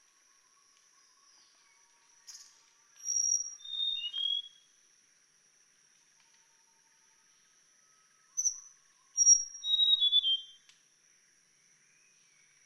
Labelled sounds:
Grey-chested Jungle Flycatcher (Cyornis umbratilis)
- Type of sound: song